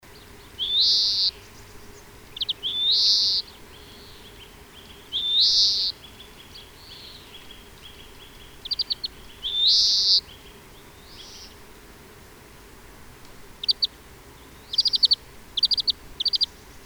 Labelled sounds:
European Greenfinch (Chloris chloris)
- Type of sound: song
- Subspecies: chloris
- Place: Warszawa (near Warsaw), Warszawa, Masovian Voivodeship, Poland
- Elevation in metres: 80
- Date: 2013-03-02 16:00